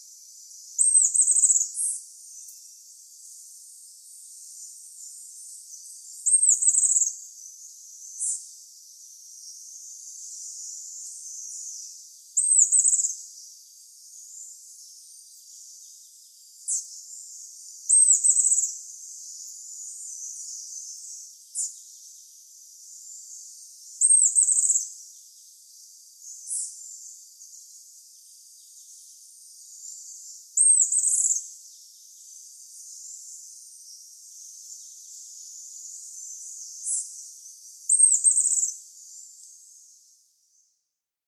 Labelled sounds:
Ashy-headed Tyrannulet (Phyllomyias cinereiceps)
- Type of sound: song
- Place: Un Poco del Choco, Pichincha, Ecuador
- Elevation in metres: 900
- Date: 2015-02-28 07:00